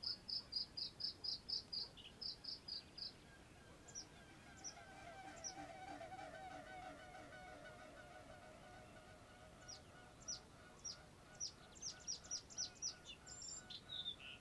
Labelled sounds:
Bluethroat (Luscinia svecica)
- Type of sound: song